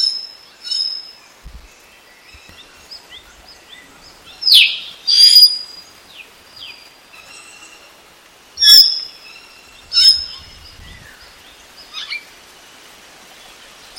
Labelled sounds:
Southern Hill Myna (Gracula indica)
- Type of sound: song